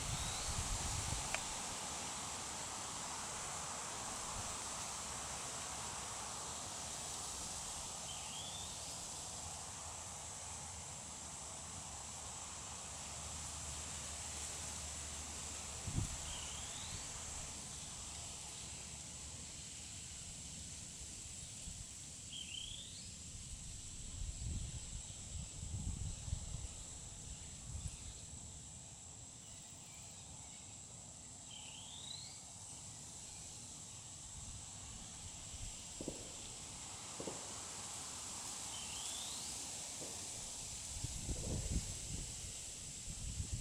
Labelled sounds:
Spot-breasted Wren (Pheugopedius maculipectus)
- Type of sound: call